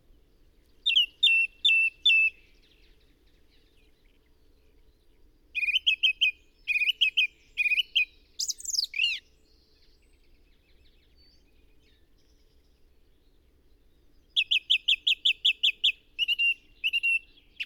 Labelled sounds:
Song Thrush (Turdus philomelos)
- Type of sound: song